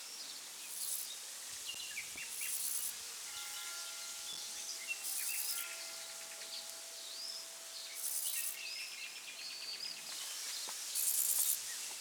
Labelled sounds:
Iberian Field Grasshopper (Chorthippus jacobsi)
- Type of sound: calling song
- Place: Somontano de Barbastro (near Radiquero), Huesca, Aragon, Spain
- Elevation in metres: 700
- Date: 2022-05-20 14:00